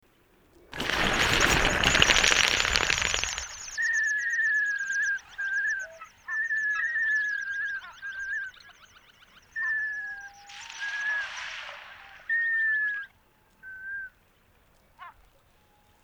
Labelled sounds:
Black Scoter (Melanitta americana)
- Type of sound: call
- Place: Safety Sound, Nome Census Area, Alaska, United States
- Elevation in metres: 0
- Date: 2013-06-04 23:00
- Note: calls in flight from a group of five males and three females flushing a short distance, and then landing again. I believe all the calls in this cut are from the male birds